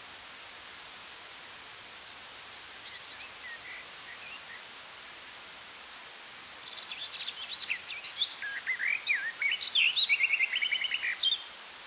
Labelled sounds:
Garden Warbler (Sylvia borin)
- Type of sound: song